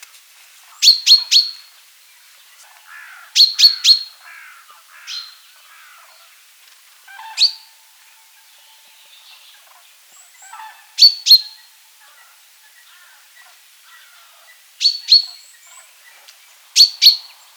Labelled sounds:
Common Chaffinch (Fringilla coelebs)
- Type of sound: call
- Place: Lachaussée, Meuse, Grand Est, France
- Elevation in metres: 220
- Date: 2017-02-18 09:30